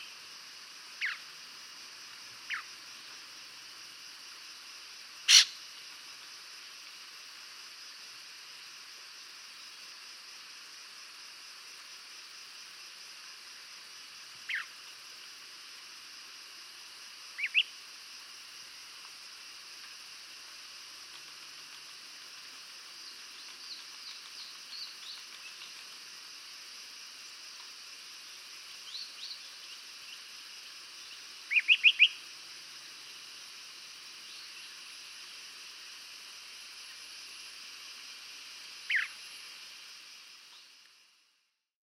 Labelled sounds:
Large Woodshrike (Tephrodornis virgatus)